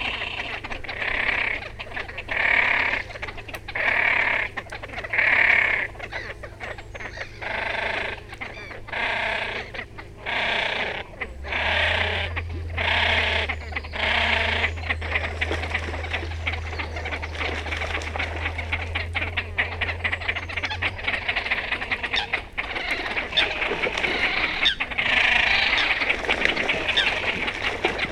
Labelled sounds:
Great Crested Grebe (Podiceps cristatus)
- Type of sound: song